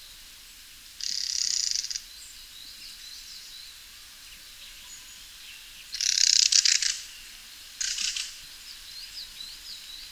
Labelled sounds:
Mistle Thrush (Turdus viscivorus)
- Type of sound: alarm call
- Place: Bagnères-de-Bigorre, Hautes-Pyrénées, Occitanie, France
- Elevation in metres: 600
- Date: 2017-04-24 15:30